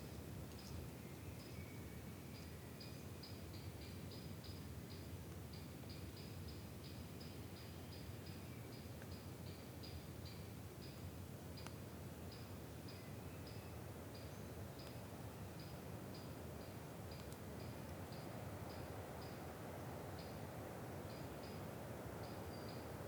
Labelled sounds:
Northern Goshawk (Accipiter gentilis)